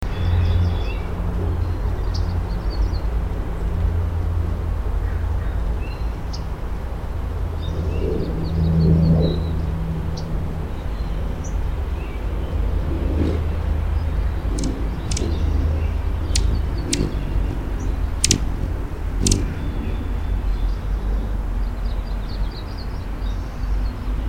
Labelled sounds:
Anna's Hummingbird (Calypte anna)
- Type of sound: call, wing noise
- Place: 2310 North Wygant Street, North Portland, Multnomah County, Oregon, United States
- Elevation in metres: 60
- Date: 2019-04-26 09:23